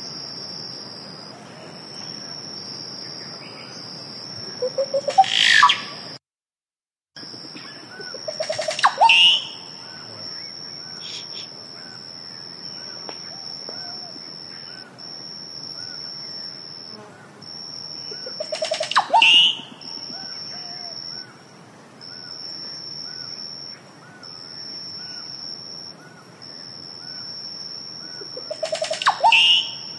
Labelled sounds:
Dusky-green Oropendola (Psarocolius atrovirens)
- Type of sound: Song (three different ones)